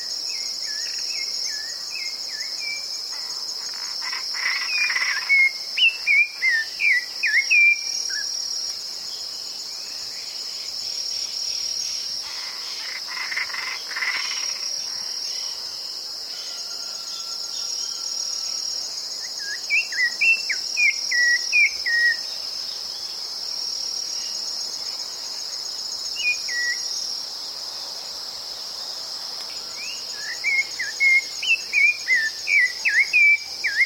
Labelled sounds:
Rufous-bellied Thrush (Turdus rufiventris)
- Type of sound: song